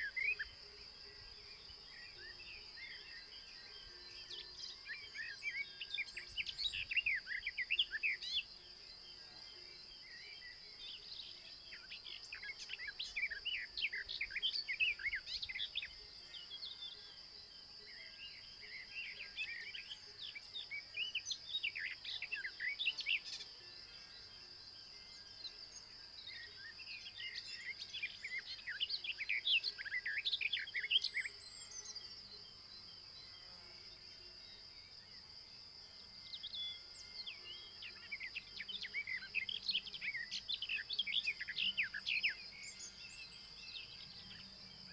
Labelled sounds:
Garden Warbler (Sylvia borin)
- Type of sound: song